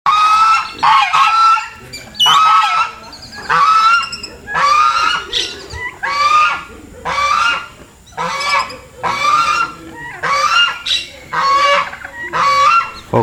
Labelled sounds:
Greylag Goose (Anser anser)
- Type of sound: song
- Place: Coloso, Sucre, Montes de Maria, Colombia
- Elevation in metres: 300
- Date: 2011-08-08 08:00